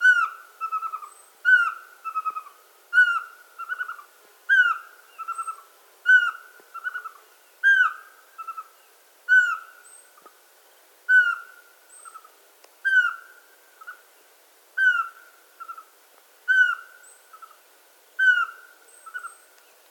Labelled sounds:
Eurasian Pygmy Owl (Glaucidium passerinum)
- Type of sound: song
- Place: Grünenbergpass, Bern, Switzerland
- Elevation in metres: 1600
- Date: 2021-09-28 12:30